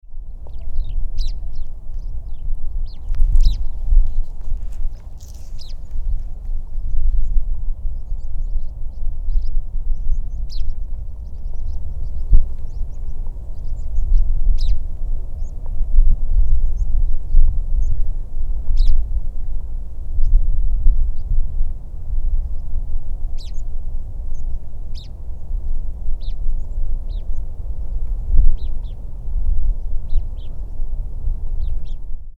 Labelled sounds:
Richard's Pipit (Anthus richardi)
- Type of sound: Call
- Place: Nouveau Carton / Crau S, France
- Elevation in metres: 22
- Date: 2011-11-18